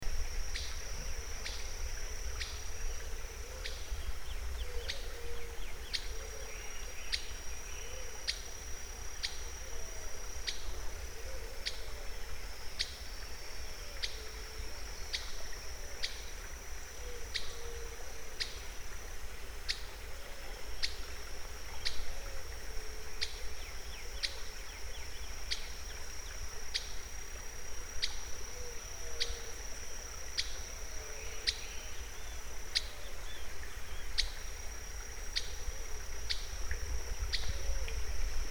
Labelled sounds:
Streaked Flycatcher (Myiodynastes maculatus)
- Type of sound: song
- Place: Forestal Belga (Cruce Caballero), San Pedro, Misiones, Argentina
- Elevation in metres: 420
- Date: 2019-10-14 10:00
- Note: BLL525-01 "AVES ARGENTINAS/AOP Inventario Fauna"